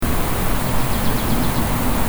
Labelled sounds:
Marsh Tit (Poecile palustris)
- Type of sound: song
- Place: Sardagna, Trento, Trentino, Italy
- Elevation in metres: 600
- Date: 2009-12-28 11:30
- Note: very faint recording